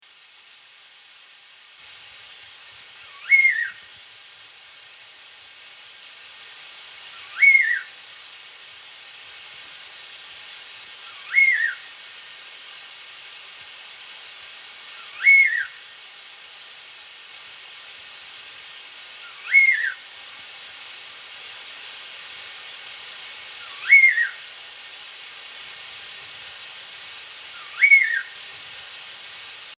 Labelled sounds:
Assam Laughingthrush (Trochalopteron chrysopterum)
- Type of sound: call
- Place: Shillong, India